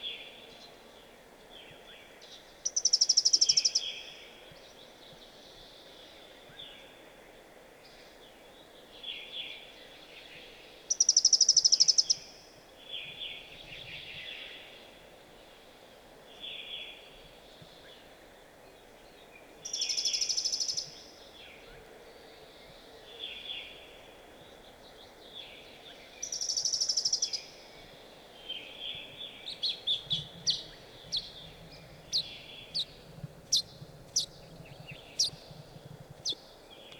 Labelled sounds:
Sinai Rosefinch (Carpodacus synoicus)
- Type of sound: flight call, song
- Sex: male
- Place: Wadi Salvadora, Israel
- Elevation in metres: -140
- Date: 2016-03-05 08:00